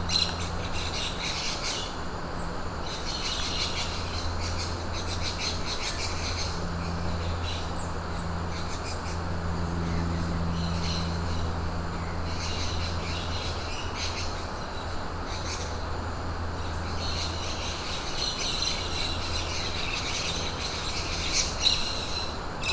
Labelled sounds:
Cobalt-winged Parakeet (Brotogeris cyanoptera)